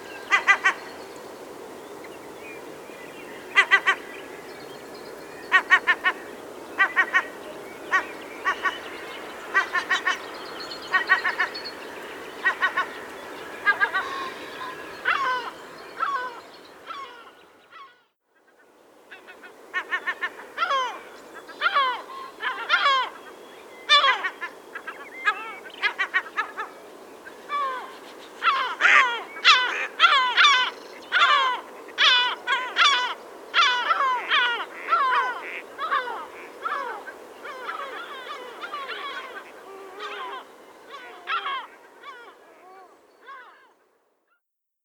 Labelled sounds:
Yellow-legged Gull (Larus michahellis)
- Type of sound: flight call